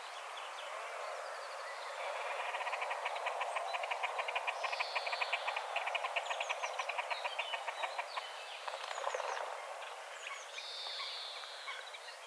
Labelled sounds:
Great Crested Grebe (Podiceps cristatus)
- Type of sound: call
- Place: Lapeyrouse, Ain, Auvergne-Rhône-Alpes, France
- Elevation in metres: 280
- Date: 2019-06-09 11:00
- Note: At the edge of a marsh rich in bird species. Looks like a Ciconia ciconia bill claping but without exactly matching. Thank you for your suggestions. ID by Gerard OLIVIER